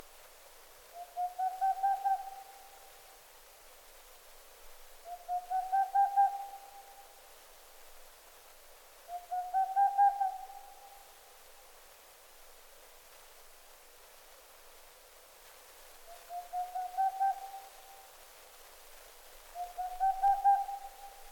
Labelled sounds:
Boreal Owl (Aegolius funereus)
- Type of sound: song
- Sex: male
- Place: Stolowe Mts. NP, Gmina Radków, Powiat kłodzki, Województwo dolnośląskie, Poland
- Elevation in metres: 800
- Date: 2019-05-08 3:50
- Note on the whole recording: forest with spruce and some beeches